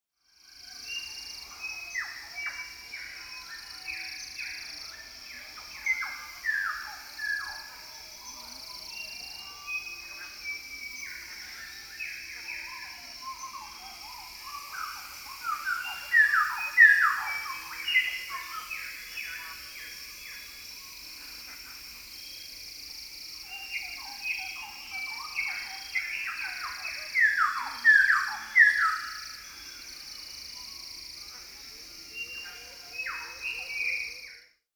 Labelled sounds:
Rusty Pitohui (Pseudorectes ferrugineus)
- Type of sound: song
- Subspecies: ferrugineus
- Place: near Malagufuk, Klasow Valley, Sorong, Papua Barat, Indonesia
- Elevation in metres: 100
- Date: 2019-08-21 06:30